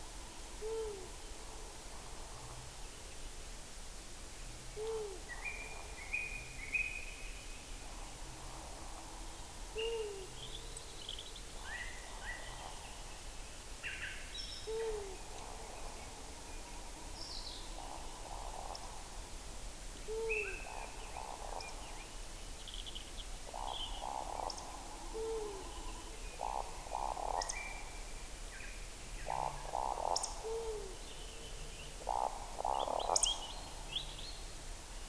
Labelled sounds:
Eurasian Woodcock (Scolopax rusticola)
- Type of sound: song
- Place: Östervålaområdet, Uppland, Sweden
- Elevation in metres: 60
- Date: 2021-05-01 04:14